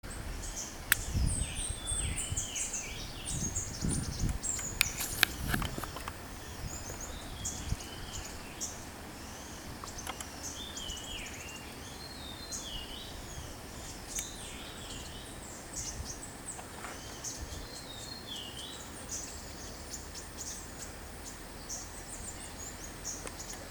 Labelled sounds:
Scarlet-collared Flowerpecker (Dicaeum retrocinctum)
- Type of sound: call, song
- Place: Puerto Galera, Oriental Mindoro, MIMAROPA, Philippines
- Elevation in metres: 340
- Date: 2016-10-25 08:30